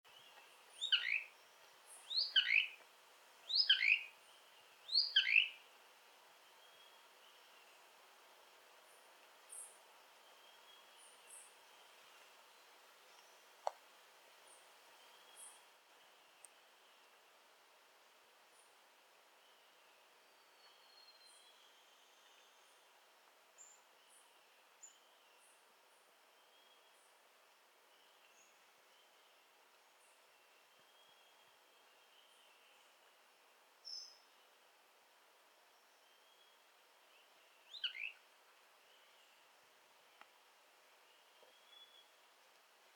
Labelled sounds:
Blue-crowned Manakin (Lepidothrix coronata)
- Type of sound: call
- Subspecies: regalis
- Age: adult
- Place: Sadiri Lodge, Bolivia
- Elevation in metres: 800
- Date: 2023-11-04 11:51
- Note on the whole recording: not seen; using regalis (IOC verbiage) as subspecies, but not sure where it and exquisita meet